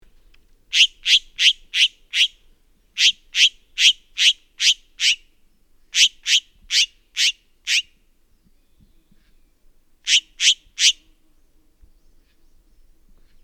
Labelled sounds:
Mexican Jay (Aphelocoma wollweberi)
- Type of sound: call
- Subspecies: couchii
- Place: Boot Springs Trail, Big Bend National Park, Brewster Co., Texas, United States
- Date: 2009-05-18 09:00